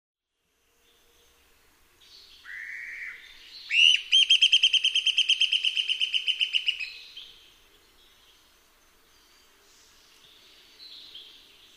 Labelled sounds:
White-breasted Mesite (Mesitornis variegatus)
- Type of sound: song
- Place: Ankarafantsika NP, Mahajanga, Madagascar
- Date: 2012-10-11 07:00